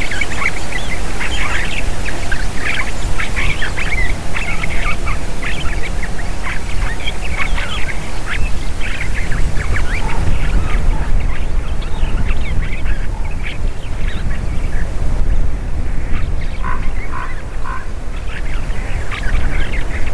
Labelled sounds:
Fieldfare (Turdus pilaris)
- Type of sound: song